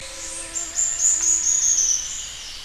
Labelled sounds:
Crested Spinetail (Cranioleuca subcristata)
- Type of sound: song
- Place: Obra la Toma, Tachira, Venezuela
- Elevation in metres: 1100
- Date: 2000-08-03 09:00
- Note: ID certainty 100%. (Archiv. tape 115 side A track 44 seq. A)